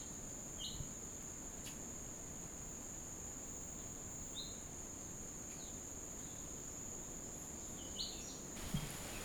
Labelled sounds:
Melanesian Whistler (Pachycephala chlorura)
- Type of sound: song
- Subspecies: chlorura
- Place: Forest between Cook's Bay and Port Narvin, Vanuatu
- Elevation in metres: 180
- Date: 2020-12-14 17:04